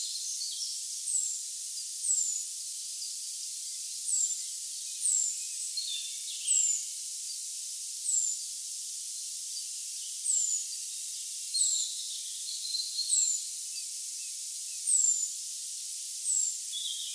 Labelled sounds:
European Robin (Erithacus rubecula)
- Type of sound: alarm call